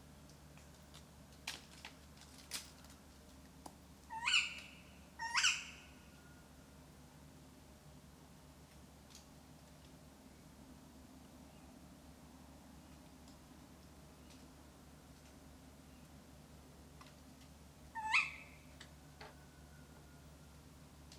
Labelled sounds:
Tawny Owl (Strix aluco)
- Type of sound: call